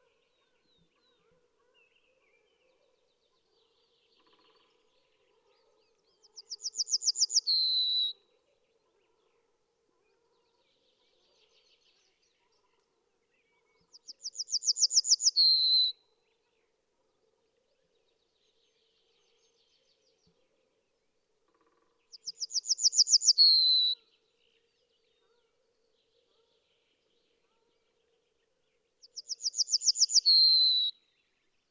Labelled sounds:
Pine Bunting (Emberiza leucocephalos)
- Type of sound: song